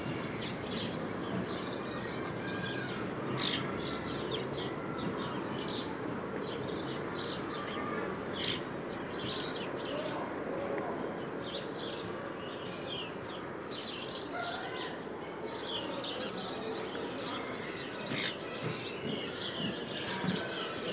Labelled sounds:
Eurasian Magpie (Pica pica)
- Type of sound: song